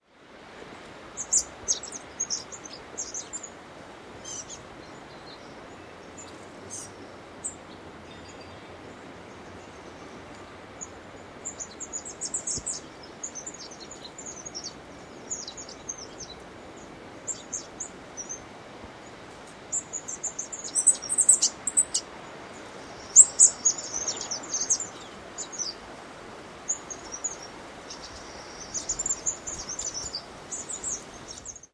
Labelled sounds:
Chestnut-backed Chickadee (Poecile rufescens)
- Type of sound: call
- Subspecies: barlowi
- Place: Pacific Grove, Monterey County, California, United States
- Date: 2010-06-10 13:28